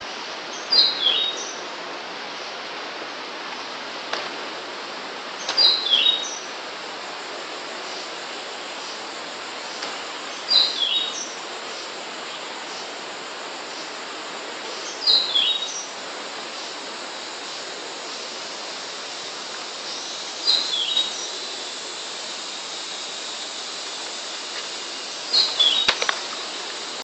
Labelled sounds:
Orange-billed Nightingale-Thrush (Catharus aurantiirostris)
- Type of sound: song
- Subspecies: russatus
- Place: Estación Biológica Las Cruces, San Vito de Coto Brus, Puntarenas, Costa Rica
- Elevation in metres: 1100
- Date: 2016-02-22 09:00